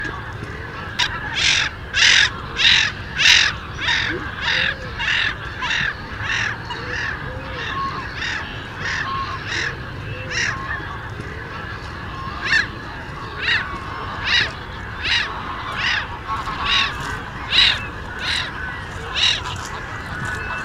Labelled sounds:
Black-headed Gull (Chroicocephalus ridibundus)
- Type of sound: call
- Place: Haastrecht, Vlist, Zuid-Holland, Netherlands
- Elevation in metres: 0
- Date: 2021-02-21 10:15